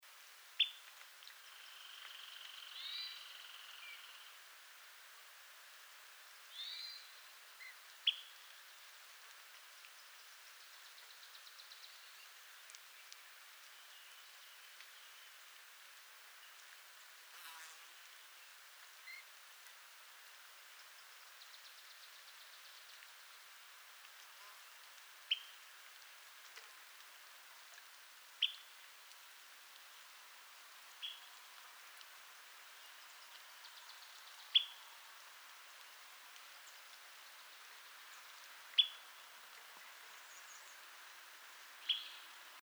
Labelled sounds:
Alder Flycatcher (Empidonax alnorum)
- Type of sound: call
- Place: Luyben Mainline Access Road, Liard Highway, British Columbia, Canada
- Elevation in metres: 500
- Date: 2014-06-15 15:02
- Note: includes soft little churrs as well as standard call, e.g., at 0:19.0 ; second recording of this individual